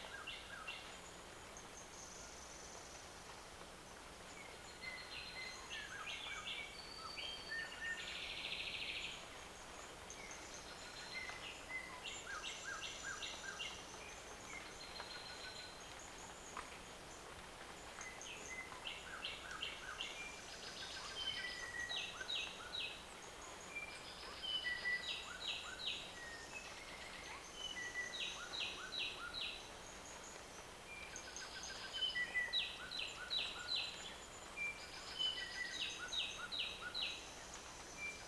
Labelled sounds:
Sepia-brown Wren (Cinnycerthia olivascens)
- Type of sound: song
- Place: Reserva Natural Cerro El Ingles, Valle del Cauca, Colombia
- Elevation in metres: 2100
- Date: 2011-03-11 06:10
- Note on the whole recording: Ref: OHM070A 1021. Borde de bosque, camino del Cerro del Ingles hacia la Florida. 20m del Mic. Vocalización Natural